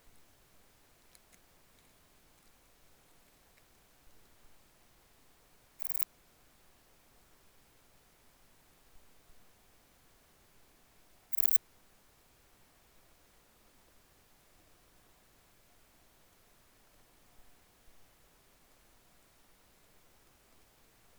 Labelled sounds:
Graceful Bush-cricket (Pachytrachis gracilis)
- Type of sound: ? calling song
- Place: Banat, north of Dubova: 18 km road north of Dacia Romana monument (22° 11' E, 44° 43' N), coll. K.-G. Heller, M. Heller, location:, Romania
- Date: 2008-08-26 01:00